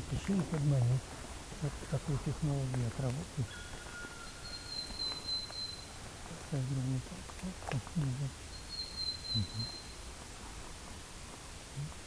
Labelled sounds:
Willow Tit (Poecile montanus)
- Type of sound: song